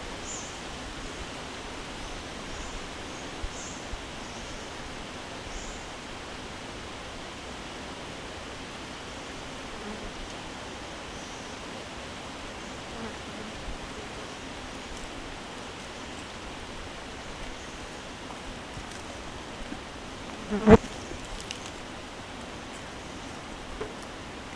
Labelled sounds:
Ultramarine Lorikeet (Vini ultramarina)
- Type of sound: call